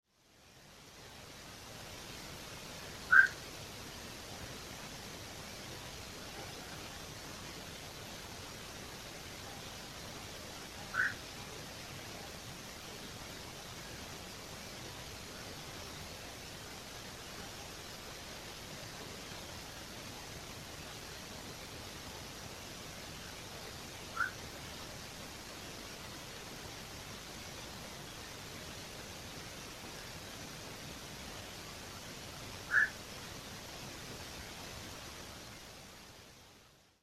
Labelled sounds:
Tawny Owl (Strix aluco)
- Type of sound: flight call
- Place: Belchovi nivi, Strelcha, Pazardzhik Province, Bulgaria
- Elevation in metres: 650
- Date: 2016-04-21 21:01